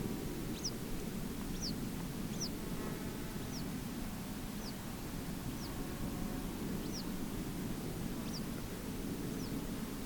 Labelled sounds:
Western Yellow Wagtail (Motacilla flava)
- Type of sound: flight call
- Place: Kalmthout, Antwerpen, Vlaanderen, Belgium
- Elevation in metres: 20
- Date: 2018-09-01 00:00